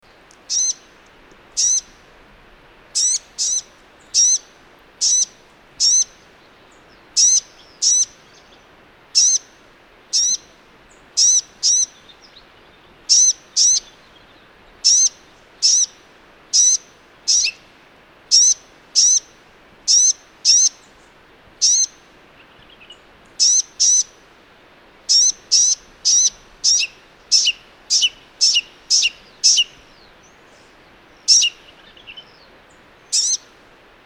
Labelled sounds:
Collared Sunbird (Hedydipna collaris)
- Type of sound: call
- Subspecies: djamdjamensis
- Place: Sof Omar, Ethiopia
- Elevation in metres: 1200
- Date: 2015-01-01 08:15
- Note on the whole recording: calls from a male bird responding to playback of Pearl-spotted Owlet, at the bottom of a small canyon with dense thornscrub